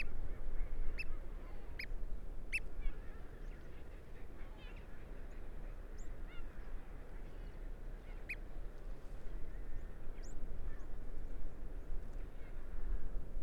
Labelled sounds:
Eurasian Oystercatcher (Haematopus ostralegus)
- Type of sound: call
- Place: Marloes and St. Brides, Pembrokeshire, Wales, United Kingdom
- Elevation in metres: 10
- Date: 2016-05-16 16:21